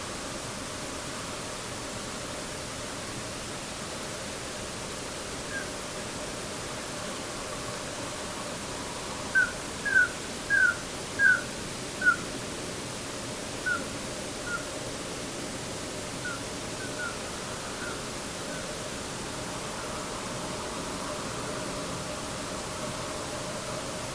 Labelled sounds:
Common Scoter (Melanitta nigra)
- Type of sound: flight call
- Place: North Norfolk District (near Holt), Norfolk, England, United Kingdom
- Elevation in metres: 60
- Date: 2017-09-25 23:30